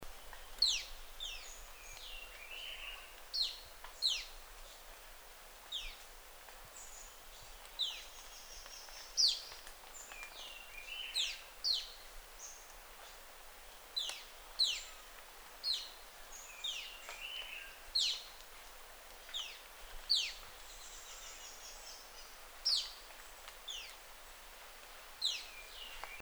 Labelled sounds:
Dot-winged Antwren (Microrhopias quixensis)
- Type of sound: call
- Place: Chan Chich lodge, Belize
- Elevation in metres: 140
- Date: 2019-03-07 11:15